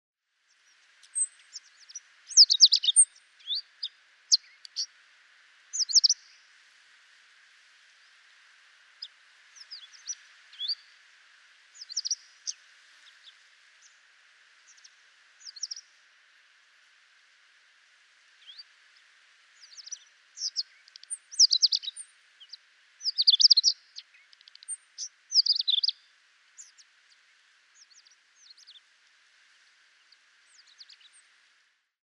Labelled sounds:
Indian Robin (Copsychus fulicatus)
- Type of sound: song
- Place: Bokkapuram area, The Nilgiris County, Tamil Nadu, India
- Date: 2017-04-17 16:00